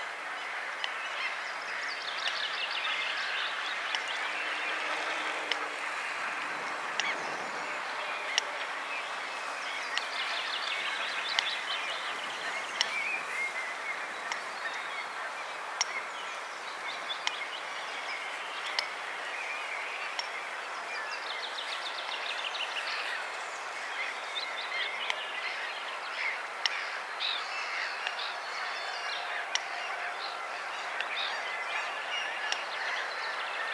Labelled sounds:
Eurasian Coot (Fulica atra)
- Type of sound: call